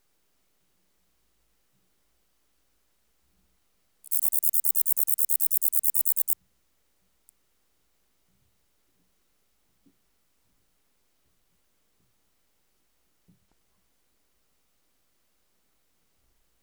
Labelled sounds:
Croatian Meadow Bush-cricket (Bicolorana kraussi)
- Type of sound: calling song